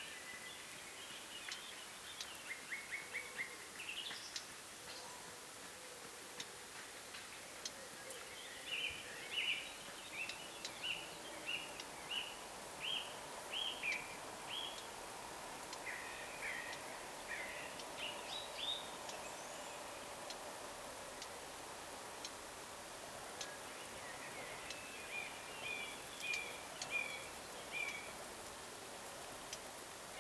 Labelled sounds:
Marsh Warbler (Acrocephalus palustris)